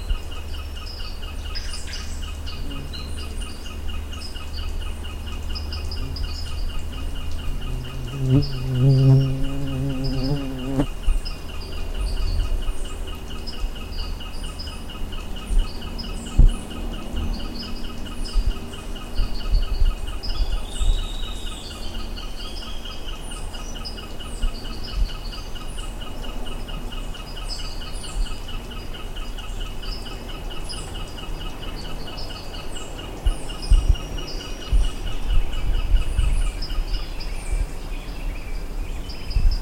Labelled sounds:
El Oro Tapaculo (Scytalopus robbinsi)
- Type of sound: song